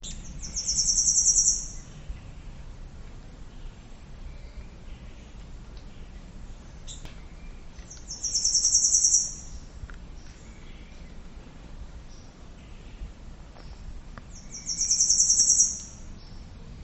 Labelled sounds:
Temminck's Seedeater (Sporophila falcirostris)
- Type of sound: song
- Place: São josé dos Campos/SP, Brazil
- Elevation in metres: 700
- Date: 2010-05-18